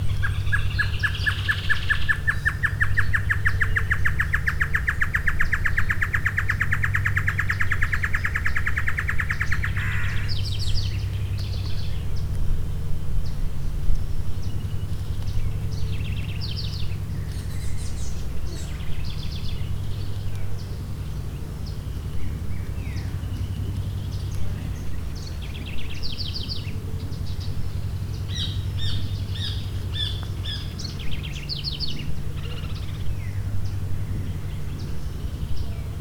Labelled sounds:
Great Antshrike (Taraba major)
- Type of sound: song
- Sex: male
- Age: adult
- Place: Victoria, Entre Ríos, Argentina
- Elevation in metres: 10
- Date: 2023-09-09 11:05
- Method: in the hand
- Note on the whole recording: Macho adulto vocalizando a 5mt de altura sobre las ramas de un Sauce (Salix humboltiana). Adult male singing at 5 meters high in a Salix humboltiana